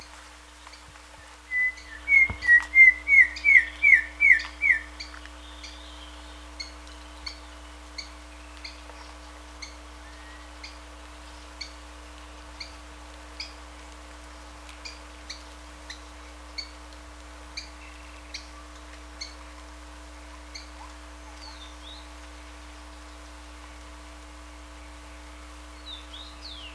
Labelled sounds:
White-browed Antpitta (Hylopezus ochroleucus)
- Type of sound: song
- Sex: male
- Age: adult
- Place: Boa Nova, State of Bahia, Brazil
- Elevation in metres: 750
- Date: 2022-09-20 06:00